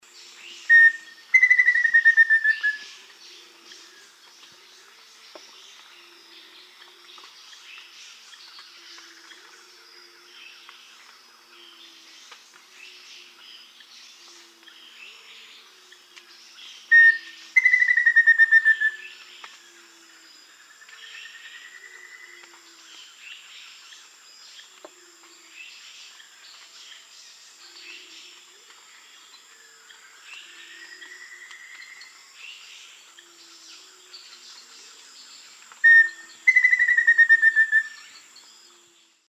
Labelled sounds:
Black-faced Antthrush (Formicarius analis)
- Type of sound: song
- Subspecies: analis
- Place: Reserva Extrativista Alto Juruá. Foz do Breu, Brazil
- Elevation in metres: 230
- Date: 1999-09-12 05:40